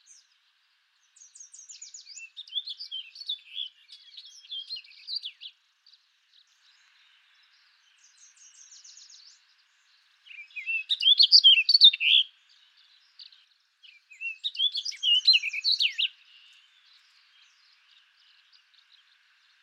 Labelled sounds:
Baltimore Oriole (Icterus galbula)
- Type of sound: dawn song